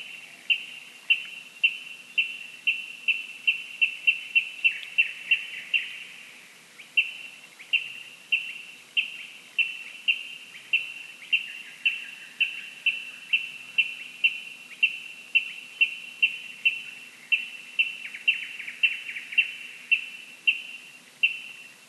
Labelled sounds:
Water Rail (Rallus aquaticus)
- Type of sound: song